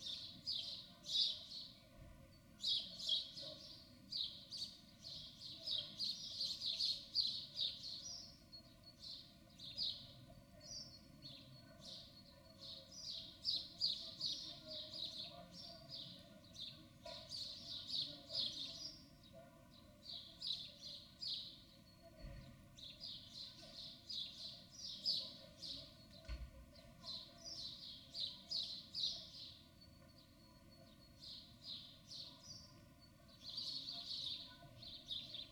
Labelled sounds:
House Sparrow (Passer domesticus)